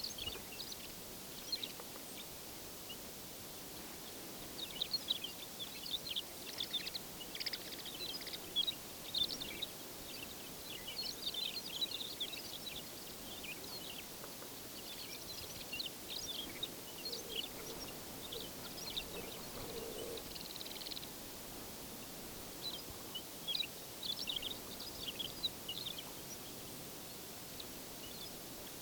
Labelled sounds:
Thick-billed Longspur (Rhynchophanes mccownii)